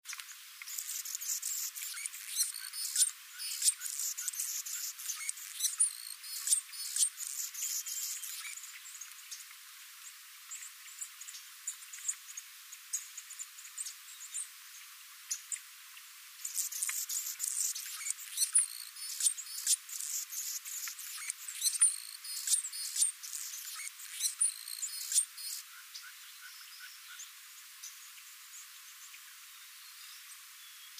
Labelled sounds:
Anna's Hummingbird (Calypte anna)
- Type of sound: song
- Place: Portal, Arizona, United States
- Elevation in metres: 1400
- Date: 2012-12-12 09:15
- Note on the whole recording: song of immature male on the wintering grounds